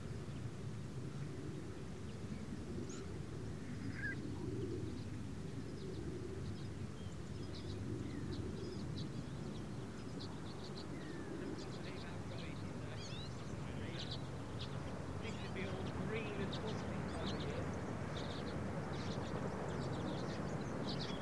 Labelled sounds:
Lesser Redpoll (Acanthis cabaret)
- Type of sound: flight call
- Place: Derrynafinnia, County Cork, Ireland
- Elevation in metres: 0
- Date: 2022-09-24 07:30